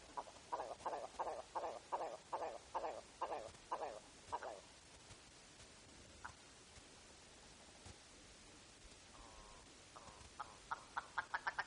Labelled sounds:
Willow Ptarmigan (Lagopus lagopus)
- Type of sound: call